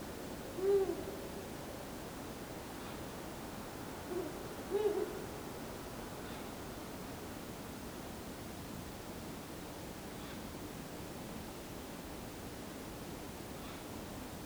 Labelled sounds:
Ural Owl (Strix uralensis)